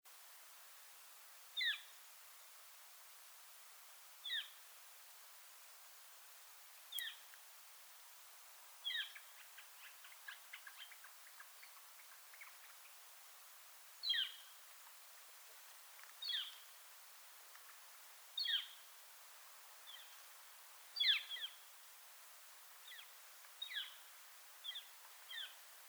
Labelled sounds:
Gilded Flicker (Colaptes chrysoides)
- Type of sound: call
- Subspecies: brunnescens
- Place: Mision San Fernando, Mexico
- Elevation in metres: 500
- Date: 2001-10-15